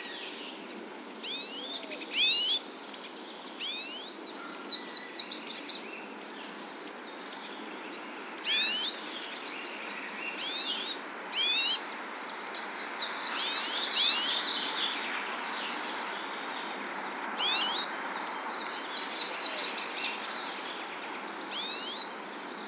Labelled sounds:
Pine Siskin (Spinus pinus)